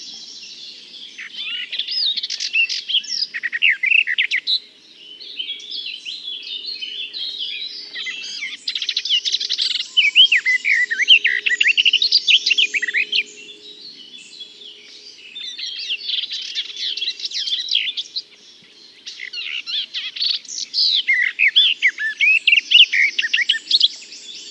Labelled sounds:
Garden Warbler (Sylvia borin)
- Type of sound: song
- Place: Les Bréviaires, Yvelines, Île-de-France, France
- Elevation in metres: 170
- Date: 2018-05-13 06:30